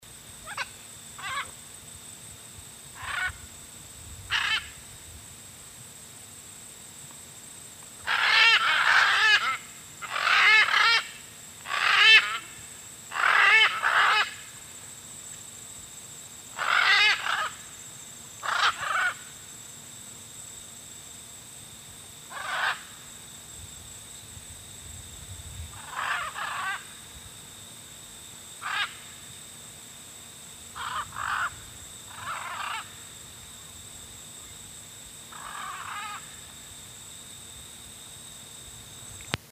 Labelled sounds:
Blue-and-yellow Macaw (Ara ararauna)
- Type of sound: call
- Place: Los Lagos Reserve/ Selvablue, Bolivia
- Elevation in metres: 178
- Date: 2006-08-09